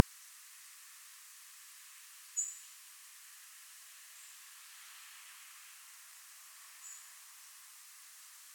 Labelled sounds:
European Robin (Erithacus rubecula)
- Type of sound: flight call
- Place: Maarn, Utrechtse Heuvelrug, Utrecht, Netherlands
- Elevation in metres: 10
- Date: 2018-09-01 00:30